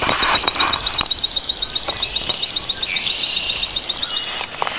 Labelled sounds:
Swamp Sparrow (Melospiza georgiana)
- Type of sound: song
- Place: Michigan, Metro Beach Metropark, United States
- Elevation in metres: 175
- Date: 1995-04-29